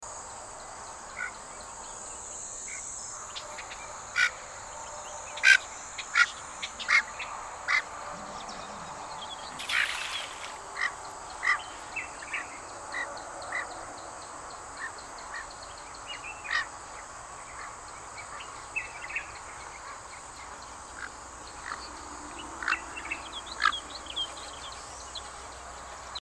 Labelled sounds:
Knob-billed Duck (Sarkidiornis melanotos)
- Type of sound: call
- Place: Kamfinsa Area, Copperbelt Province, Zambia
- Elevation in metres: 1200
- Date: 2023-02-19